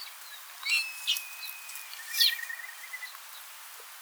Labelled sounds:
Black Kite (Milvus migrans)
- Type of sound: call
- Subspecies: lineatus
- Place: Ban Thi, Ban Thi District, Lamphun, Thailand
- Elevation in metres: 320
- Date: 2024-01-09 13:58